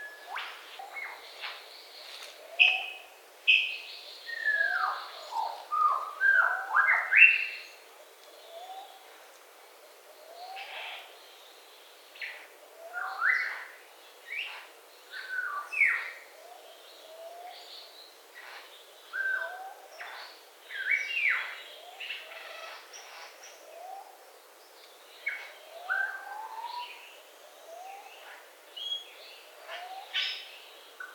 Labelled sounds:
Albert's Lyrebird (Menura alberti)
- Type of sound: song